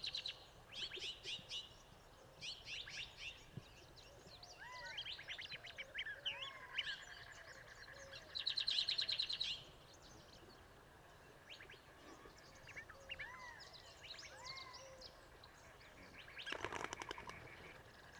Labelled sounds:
Curve-billed Thrasher (Toxostoma curvirostre)